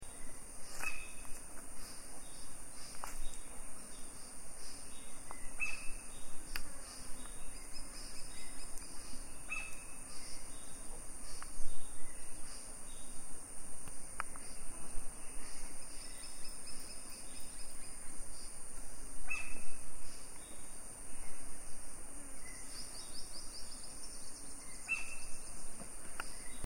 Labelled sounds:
White-bellied Woodpecker (Dryocopus javensis)
- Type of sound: call
- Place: Cotigao Wildlife Sanctuary, South Goa, Goa, India
- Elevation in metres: 550
- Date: 2016-11-17 15:30